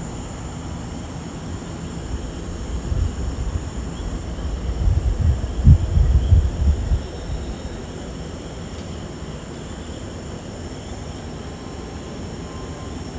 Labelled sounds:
Puerto Rican Red-eyed Frog (Eleutherodactylus antillensis)